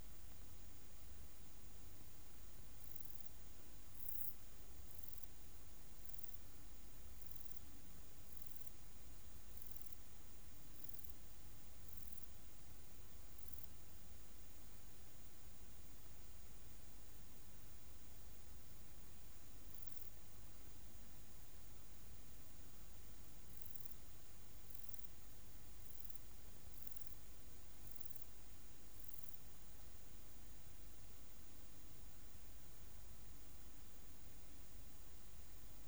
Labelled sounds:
Sierra Nevadan Saddle Bush-cricket (Baetica ustulata)
- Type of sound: calling song
- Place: Granada, Sierra Nevada, northern slope, Spain
- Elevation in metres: 2600
- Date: 1984-08-27